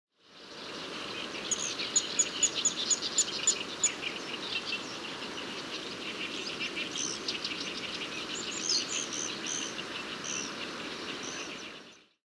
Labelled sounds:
Japanese Pygmy Woodpecker (Yungipicus kizuki)
- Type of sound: song
- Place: Lake Toden, Japan
- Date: 2015-05-19 10:00